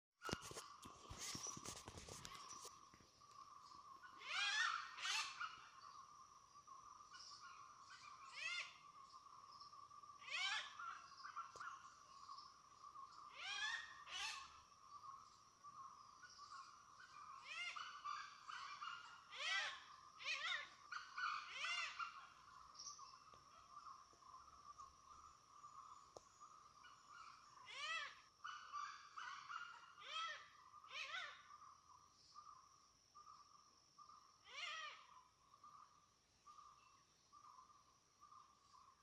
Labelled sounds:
Malabar Grey Hornbill (Ocyceros griseus)
- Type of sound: call
- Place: Perumparai, Dindigul, Tamil Nadu, India
- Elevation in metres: 1000
- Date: 2015-12-26 17:30